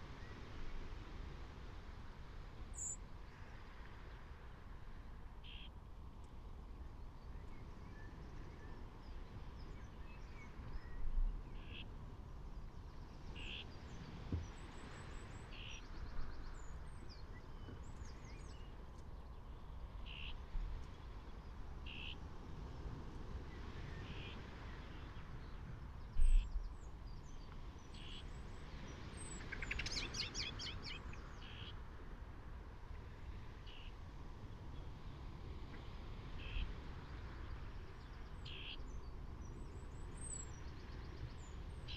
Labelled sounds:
Common Whitethroat (Curruca communis)